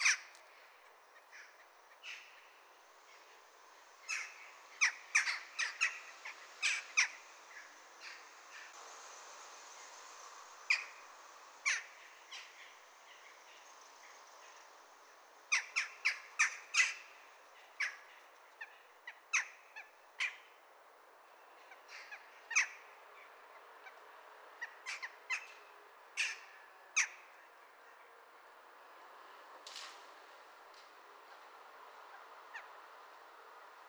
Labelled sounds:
Western Jackdaw (Coloeus monedula)
- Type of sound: call